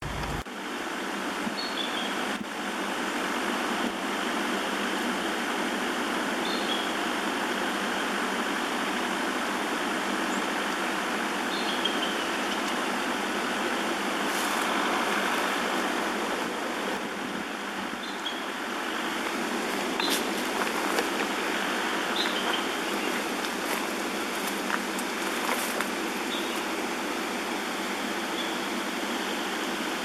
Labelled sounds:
Bald Eagle (Haliaeetus leucocephalus)
- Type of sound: call
- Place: Española, Rio Arriba County, New Mexico, United States
- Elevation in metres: 1700
- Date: 2018-10-28 14:30